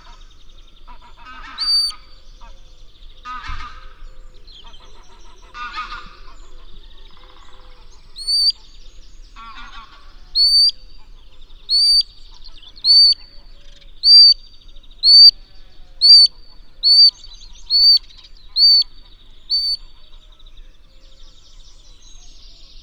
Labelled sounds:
Common Sandpiper (Actitis hypoleucos)
- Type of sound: call